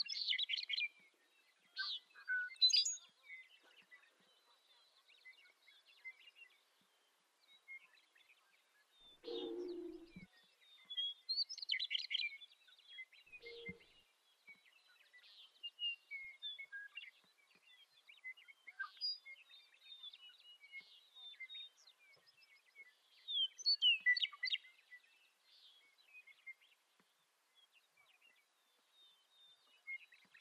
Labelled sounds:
Bobolink (Dolichonyx oryzivorus)
- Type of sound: song